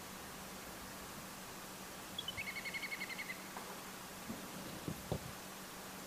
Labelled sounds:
Little Grebe (Tachybaptus ruficollis)
- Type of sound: nocturnal flight call
- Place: Arrondissement de Mende (near Nasbinals), Lozère, Occitanie, France
- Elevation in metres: 1200
- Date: 2021-07-20 02:00